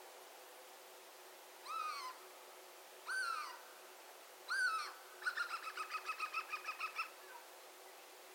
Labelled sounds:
Great Spotted Cuckoo (Clamator glandarius)
- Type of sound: nocturnal flight call
- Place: Salamanca city, Spain
- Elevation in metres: 800
- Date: 2020-04-24 00:30
- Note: Single bird giving two calls at 00:53 (the uploaded one) and 00:54. High pass filter applied below 400Hz, using Audacity